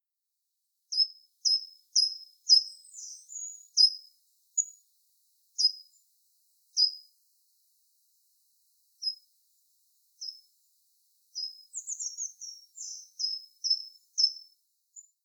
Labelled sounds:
Short-toed Treecreeper (Certhia brachydactyla)
- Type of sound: song
- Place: Borkenberge, Haltern am See, Nordrhein-Westfalen, Germany
- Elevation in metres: 100
- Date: 2016-10-23 16:15